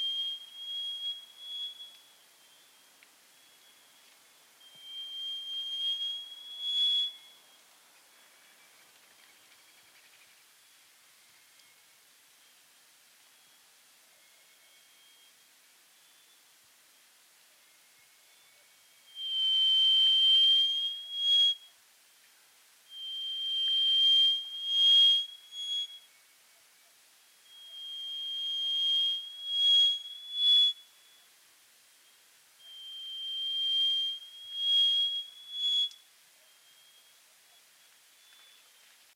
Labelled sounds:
Black-and-gold Cotinga (Lipaugus ater)
- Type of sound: song